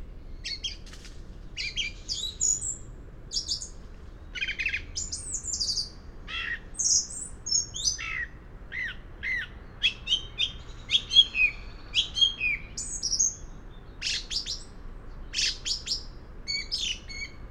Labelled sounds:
Song Thrush (Turdus philomelos)
- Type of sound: song